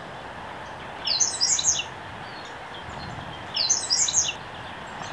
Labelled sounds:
Black-faced Grassquit (Melanospiza bicolor)
- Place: Taratara, Venezuela
- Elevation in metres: 40
- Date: 2020-09-28 08:30